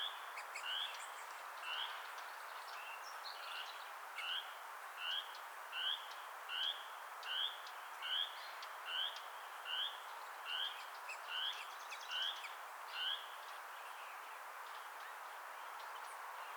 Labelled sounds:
Dusky Tapaculo (Scytalopus fuscus)
- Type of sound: song